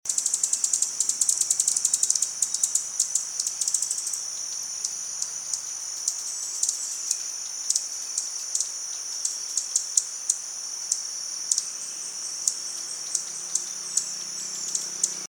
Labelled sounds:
Red-keeled Flowerpecker (Dicaeum australe)
- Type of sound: call
- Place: Maragusan (San Mariano) (near Maragusan), Compostela Valley, Davao Region, Philippines
- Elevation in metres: 750
- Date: 2020-02-13 17:31